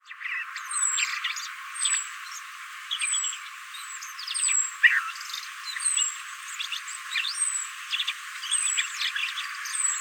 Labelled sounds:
Common Blackbird (Turdus merula)
- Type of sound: subsong
- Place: Heide-Südost, Dithmarschen, Schleswig-Holstein, Germany
- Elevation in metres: 10
- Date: 2013-10-20 09:04
- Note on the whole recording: Sound trapped in my garden. Parts of a 12 min long song, most of it ommitted because of traffic noise. At 01:37 imitation of Magpie call. At the beginning alarm calls of another Blackbird